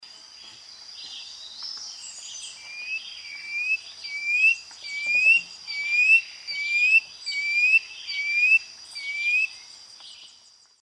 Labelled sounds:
White-bellied Seedeater (Sporophila leucoptera)
- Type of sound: song
- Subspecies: cinereola
- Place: Murici, Alagoas, Brazil
- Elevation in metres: 550
- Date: 2001-11-12 05:14
- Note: Just below IBAMA reserve. Strip of forest on one side of the road, pasture on the other. Song of a male high in an emergent